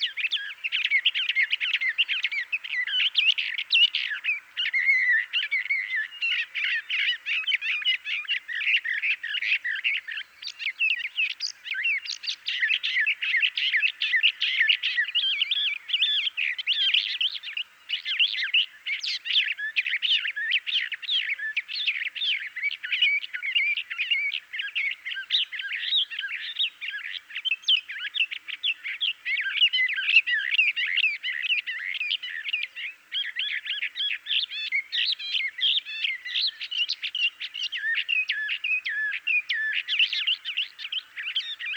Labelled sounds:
Bendire's Thrasher (Toxostoma bendirei)
- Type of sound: song